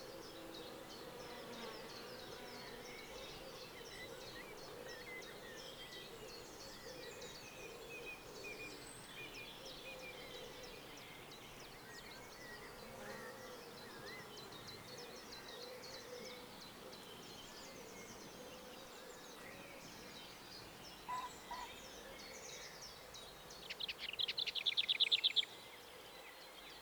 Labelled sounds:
Lesser Whitethroat (Curruca curruca)
- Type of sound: song